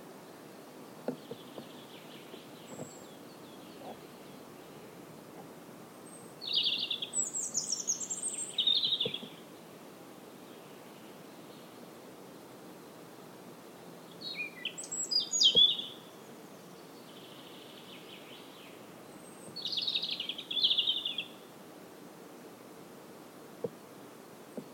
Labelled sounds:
European Robin (Erithacus rubecula)
- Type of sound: song